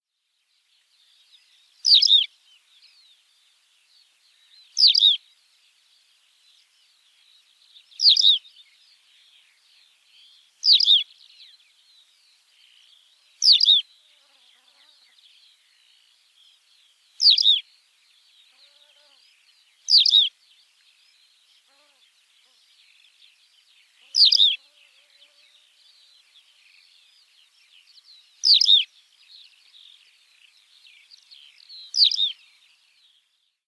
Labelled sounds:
Tawny Pipit (Anthus campestris)
- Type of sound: song
- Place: Birlik, Aqmola province, Kazakhstan
- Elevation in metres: 320
- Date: 2013-05-09 09:30
- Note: singing while perched